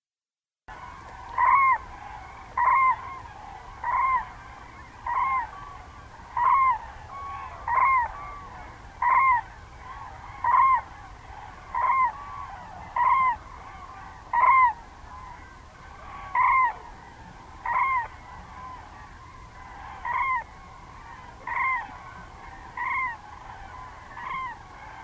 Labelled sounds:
Common Crane (Grus grus)
- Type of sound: call
- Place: NP Hortobagy, Hungary
- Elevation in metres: 110
- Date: 2009-10-03
- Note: Call from a roosting place